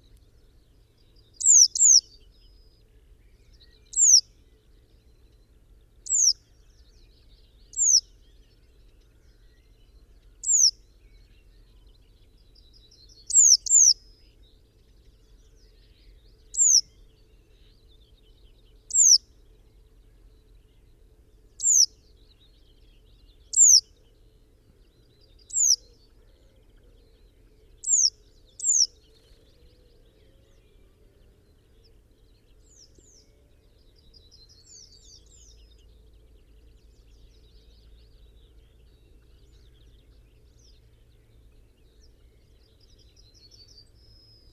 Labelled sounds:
Western Yellow Wagtail (Motacilla flava)